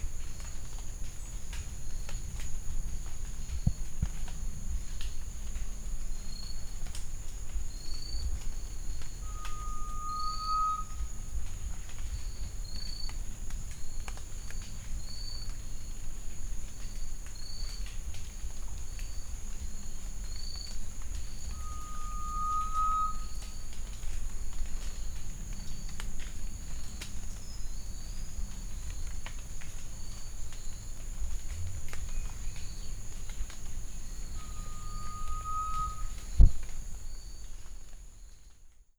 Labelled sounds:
Garnet Pitta (Erythropitta granatina)
- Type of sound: call